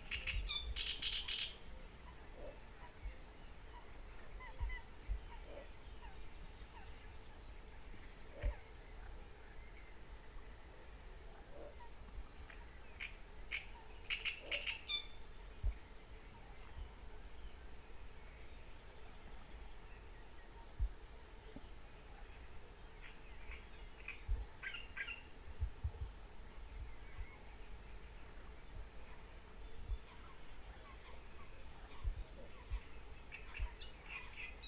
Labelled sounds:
Little Bittern (Ixobrychus minutus)
- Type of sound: song